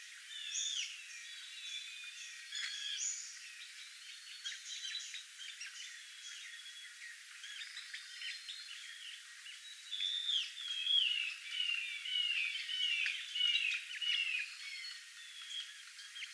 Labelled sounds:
Palawan Striped Babbler (Zosterornis hypogrammicus)
- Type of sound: call
- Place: Narra, Palawan, Mount Victoria, Philippines
- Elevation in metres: 1345
- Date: 2016-05-13 05:30
- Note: soft calls as well has scolding